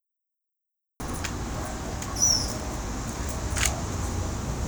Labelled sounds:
Scrub Tanager (Stilpnia vitriolina)
- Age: adult
- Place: Cancha Laureles, Manizales, Manizales, Caldas, Colombia
- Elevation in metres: 2100
- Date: 2023-10-22 17:00
- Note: Alimentándose de un níspero (Eriobotrya japonica)